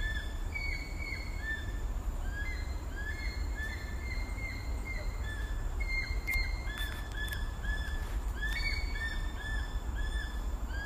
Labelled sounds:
Changeable Hawk-Eagle (Nisaetus cirrhatus)
- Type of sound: song